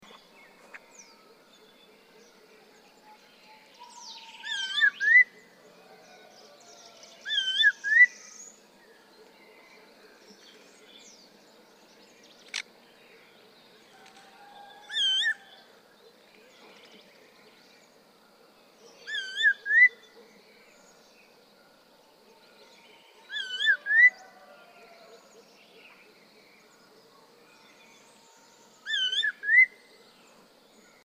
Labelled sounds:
Clay-colored Thrush (Turdus grayi)
- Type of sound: call
- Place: Puntarenas, Costa Rica
- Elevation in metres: 1400
- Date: 2013-05-29 06:30
- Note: calls, then harsh call while chasing a brown jay